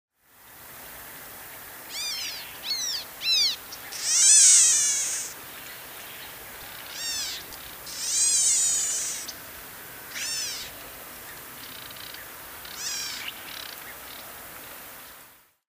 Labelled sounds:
California Gnatcatcher (Polioptila californica)
- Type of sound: call
- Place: Steele Canyon Bridge trail, San Diego County, California, United States
- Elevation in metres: 100
- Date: 2018-11-15 07:30